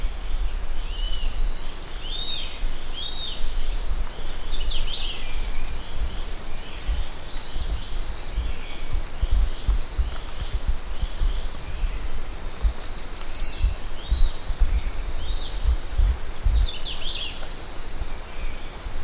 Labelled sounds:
Zimmer's Flatbill (Tolmomyias assimilis)
- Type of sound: song
- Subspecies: obscuriceps
- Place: Mirador de Lumbaqui, Sucumbios, Ecuador
- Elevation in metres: 800
- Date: 2012-03-27 08:04